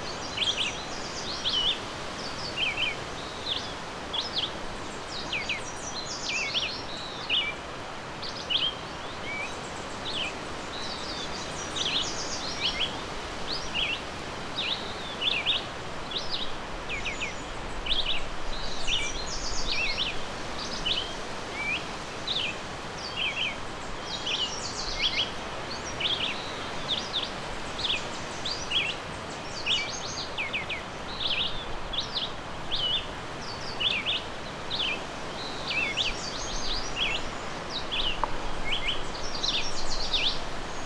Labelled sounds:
Red-eyed Vireo (Vireo olivaceus)
- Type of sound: song